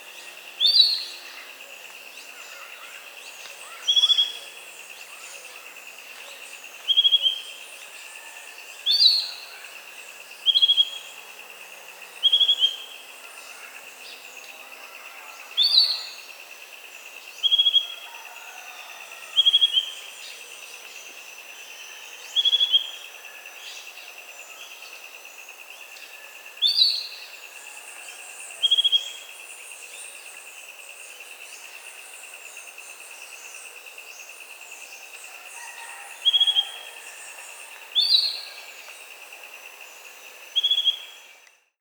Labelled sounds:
Piratic Flycatcher (Legatus leucophaius)
- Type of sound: call, song
- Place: Mana Dulce, Cundinamarca, Colombia
- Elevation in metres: 380
- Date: 2020-06-13 07:30